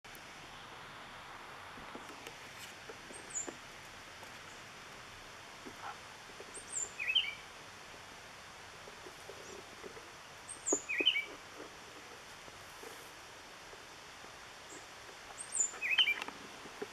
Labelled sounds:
Grey-breasted Wood Wren (Henicorhina leucophrys)
- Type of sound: call
- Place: Libano, Tolima, Colombia
- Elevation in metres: 1800
- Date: 2014-05-18 07:00